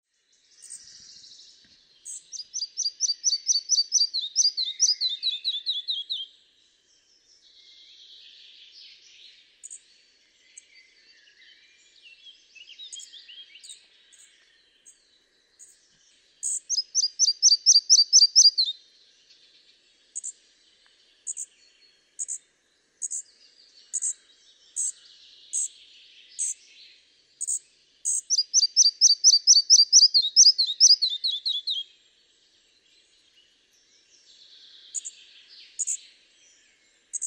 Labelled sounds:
Red-breasted Flycatcher (Ficedula parva)
- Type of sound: song
- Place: Mellersta Lunden, Sweden
- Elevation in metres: 10
- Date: 2019-06-09 08:00
- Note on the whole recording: Only a little rufous on chin